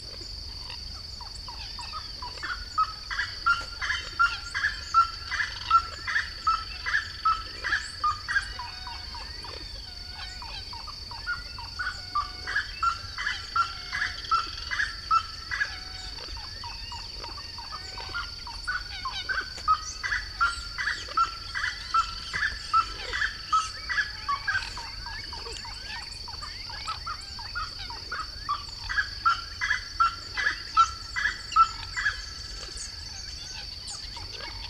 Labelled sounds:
Grey-cowled Wood Rail (Aramides cajaneus)
- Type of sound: song
- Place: Reserva Ecológica de Guapiaçu, RJ, Brazil
- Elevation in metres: 30
- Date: 2011-05-16 16:45